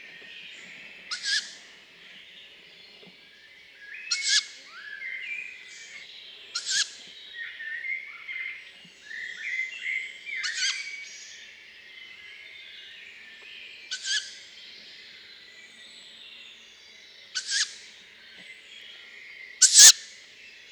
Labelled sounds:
Tawny Owl (Strix aluco)
- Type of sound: begging call